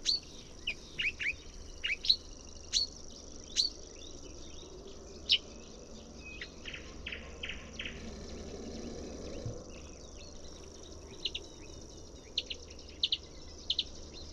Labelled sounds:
Marsh Warbler (Acrocephalus palustris)